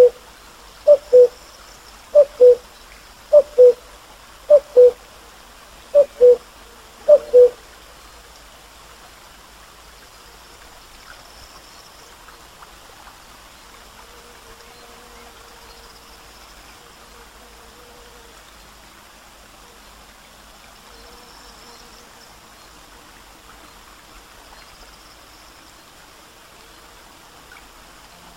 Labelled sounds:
Common Cuckoo (Cuculus canorus)
- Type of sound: song